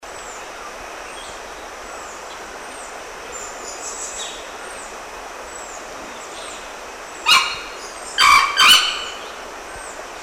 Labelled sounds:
Sri Lanka Junglefowl (Gallus lafayettii)
- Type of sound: song
- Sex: male
- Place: Kudawa, Sinharaja, Sri Lanka
- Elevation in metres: 200
- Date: 2007-03-03 14:00
- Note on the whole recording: Two birds replying to each other. Along river bank in secondary growth